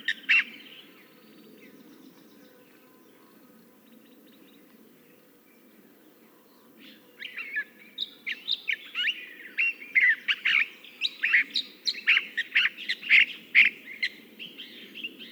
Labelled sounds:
California Thrasher (Toxostoma redivivum)
- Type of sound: song